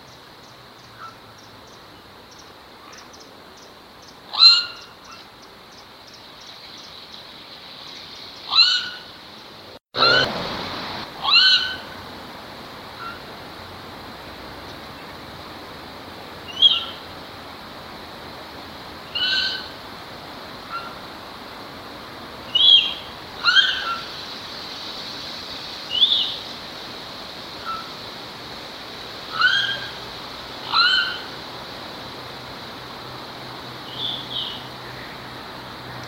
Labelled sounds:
Mute Swan (Cygnus olor)
- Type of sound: call